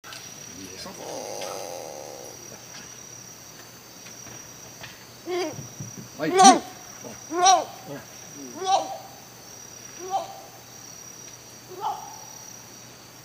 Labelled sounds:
Great Potoo (Nyctibius grandis)
- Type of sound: alarm call, song
- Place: Britânia, Goiás, Brazil
- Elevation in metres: 280
- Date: 2018-05-19 1:44